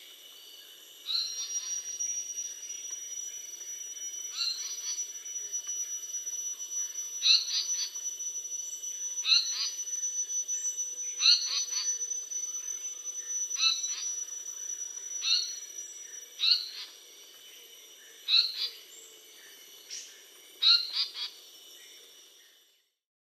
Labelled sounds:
Blyth's Paradise Flycatcher (Terpsiphone affinis)
- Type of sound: call